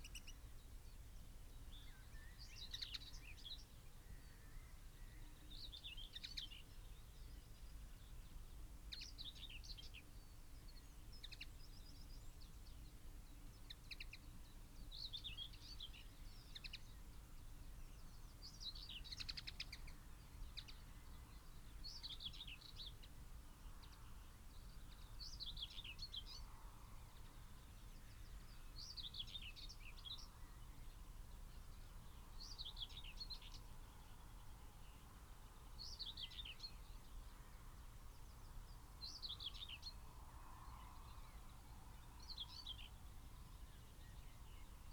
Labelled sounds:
Common Whitethroat (Curruca communis)
- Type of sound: song